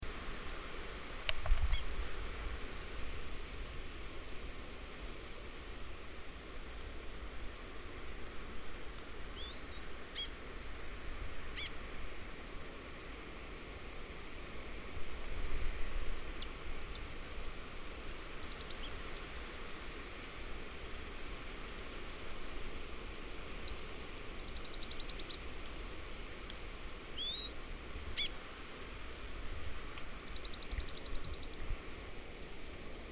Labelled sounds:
Guira Tanager (Hemithraupis guira)
- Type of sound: song
- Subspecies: fosteri
- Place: Forestal Belga (Cruce Caballero), San Pedro, Misiones, Argentina
- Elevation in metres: 420
- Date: 2019-10-11 10:00
- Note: BLL515-48 "AVES ARGENTINAS/AOP Inventario Fauna"